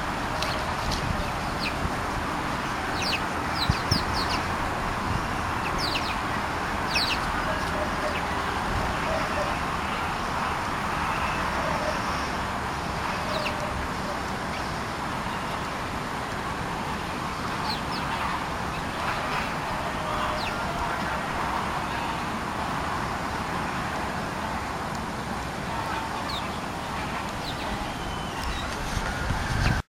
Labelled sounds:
House Sparrow (Passer domesticus)
- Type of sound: call